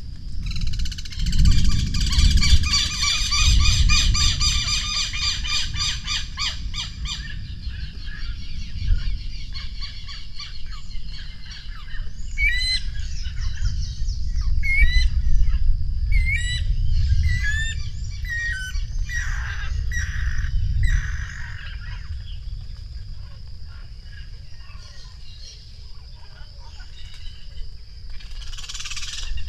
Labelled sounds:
Guira Cuckoo (Guira guira)